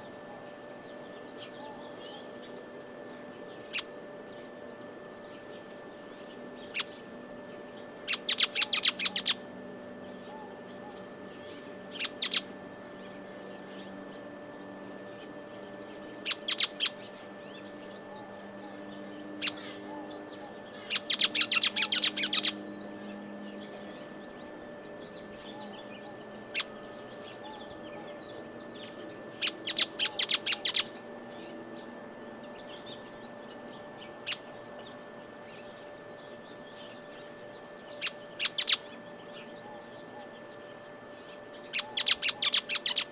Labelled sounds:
Stripe-headed Sparrow (Peucaea ruficauda)
- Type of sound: song